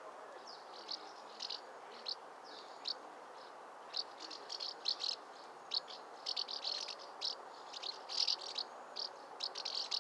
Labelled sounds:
Common House Martin (Delichon urbicum)
- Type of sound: flight call